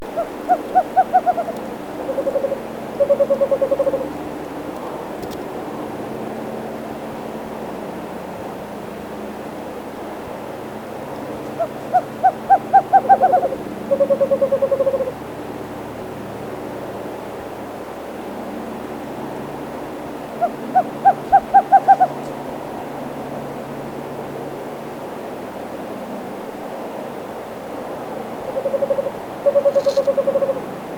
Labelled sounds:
Western Screech Owl (Megascops kennicottii)
- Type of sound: call
- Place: Camp Verde, Yavapai County, Arizona, United States
- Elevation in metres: 950
- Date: 2015-02-19 21:30
- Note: Response to whistled imitation